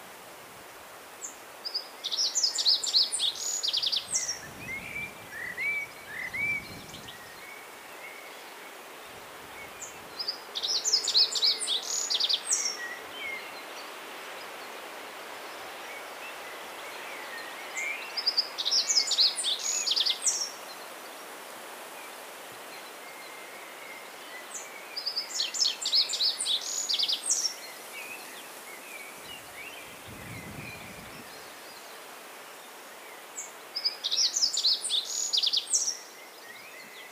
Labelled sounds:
Rock Bunting (Emberiza cia)
- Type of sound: song
- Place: Tierra de Barros (near Hornachos), Badajoz, Extremadura, Spain
- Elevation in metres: 600
- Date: 2020-05-14 20:00